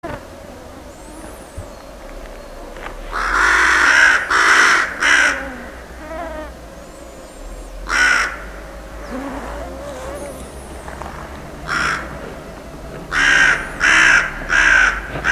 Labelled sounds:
Carrion Crow (Corvus corone)
- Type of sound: anxious screams at the cat
- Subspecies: orientalis
- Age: adult
- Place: Khonuu, Momskiy Natsional'nyy Ulus, Respublika Sakha (Yakutiya), Russian Federation
- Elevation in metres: 200
- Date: 2018-07-16 18:00